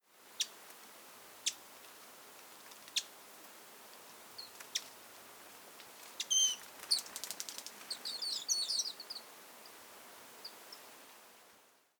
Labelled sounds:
Reunion Grey White-eye (Zosterops borbonicus)
- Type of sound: call, harsh call
- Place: Bébour, Saint-Benoît, France
- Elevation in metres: 1400
- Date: 2017-10-09 11:55